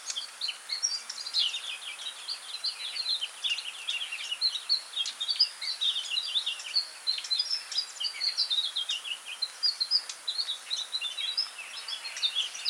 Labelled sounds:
Olive Sunbird (Cyanomitra olivacea)
- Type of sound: song